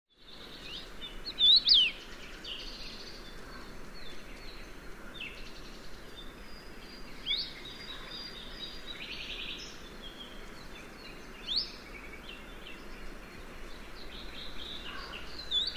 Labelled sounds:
Common Rosefinch (Carpodacus erythrinus)
- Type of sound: song and call
- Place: Sharyn river hunting cabins, Kazakhstan
- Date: 2023-05-20 05:30